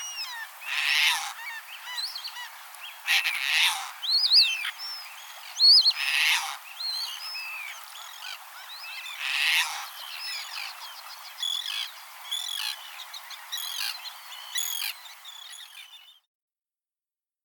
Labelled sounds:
Caspian Tern (Hydroprogne caspia)